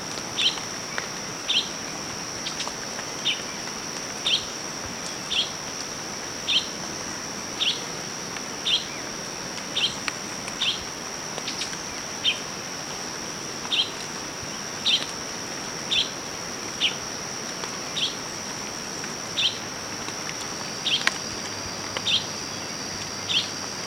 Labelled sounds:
Lemon-rumped Tanager (Ramphocelus icteronotus)
- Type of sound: call